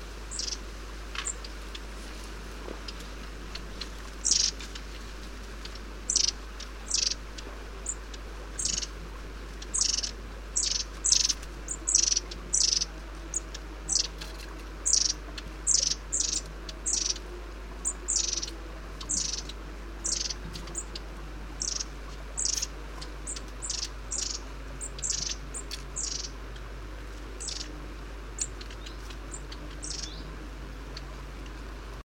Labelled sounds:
Long-tailed Tit (Aegithalos caudatus)
- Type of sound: call